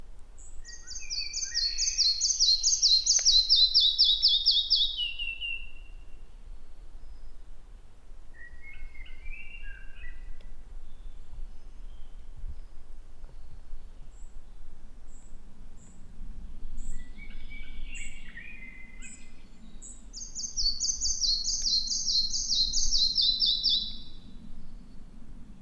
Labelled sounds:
Red-breasted Flycatcher (Ficedula parva)
- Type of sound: song
- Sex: male
- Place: Gmina Komańcza, sanocki, Województwo podkarpackie, Poland
- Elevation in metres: 650
- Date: 2018-05-02 13:40